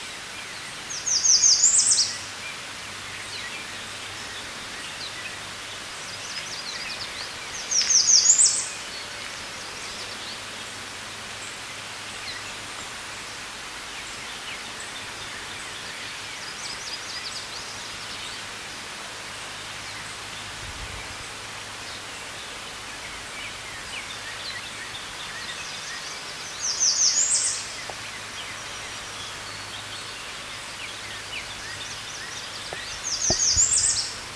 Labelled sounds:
American Redstart (Setophaga ruticilla)
- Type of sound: song
- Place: Delaware Water Gap area, Warren Co., NJ, United States
- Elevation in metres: 120
- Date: 2020-05-25 09:00